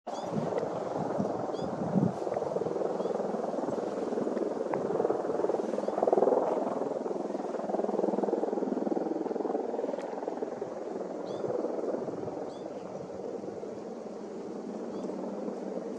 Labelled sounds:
Citril Finch (Carduelis citrinella)
- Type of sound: call
- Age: adult
- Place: Maccagno con Pino e Veddasca, Province of Varese, Lombardy, Italy
- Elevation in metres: 1200
- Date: 2023-01-20 16:00